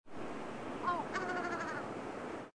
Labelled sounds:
Yellow-legged Gull (Larus michahellis)
- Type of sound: song
- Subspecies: atlantis
- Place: Montaña Clara, Lanzarote, Las Palmas, Canary Islands, Spain
- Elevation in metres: 200
- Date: 2020-02-04 05:00